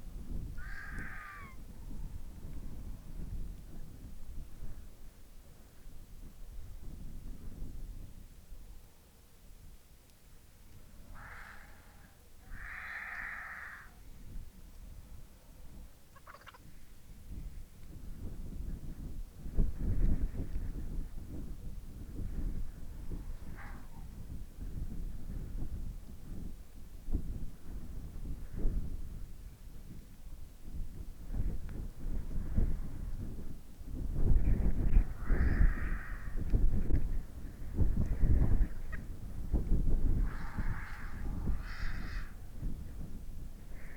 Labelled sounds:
Griffon Vulture (Gyps fulvus)
- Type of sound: call